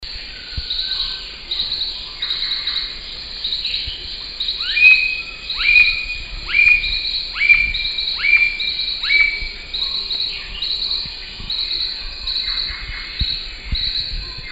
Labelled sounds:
Uniform Woodcreeper (Hylexetastes uniformis)
- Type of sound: song
- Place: Itaituba, Para, Brazil
- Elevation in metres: 240
- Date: 2013-02-01 07:00